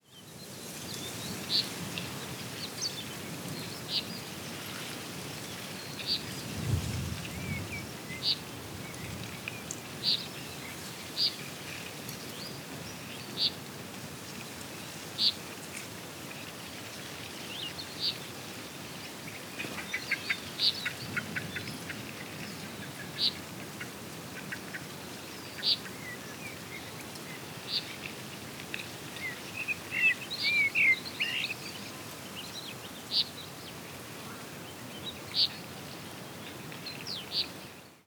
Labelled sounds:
Corn Bunting (Emberiza calandra)
- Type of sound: call
- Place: Tanoeiro, Castro Marim, Faro, Portugal
- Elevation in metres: 80
- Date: 2020-06-02 17:12